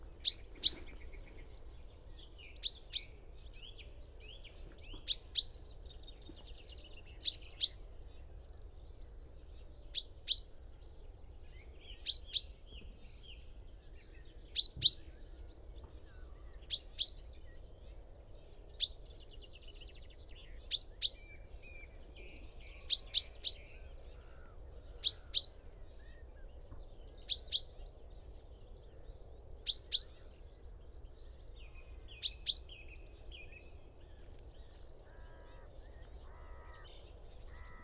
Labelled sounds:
Common Chaffinch (Fringilla coelebs)
- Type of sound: call
- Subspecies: coelebs
- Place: Ryedale District (near West Heslerton), North Yorkshire, England, United Kingdom
- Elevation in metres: 170
- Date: 2018-03-28 05:55